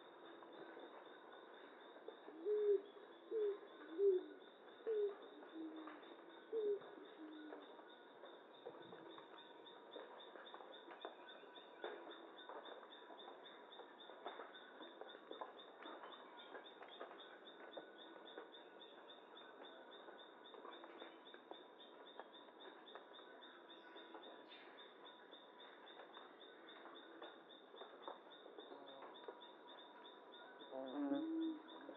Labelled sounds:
Scaled Pigeon (Patagioenas speciosa)
- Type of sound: song